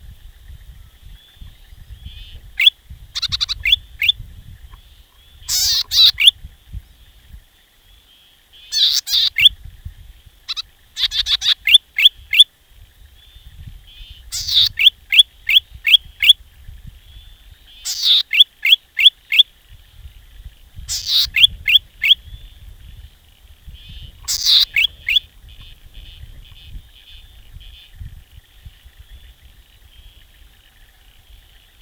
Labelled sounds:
Golden-headed Cisticola (Cisticola exilis)
- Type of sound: song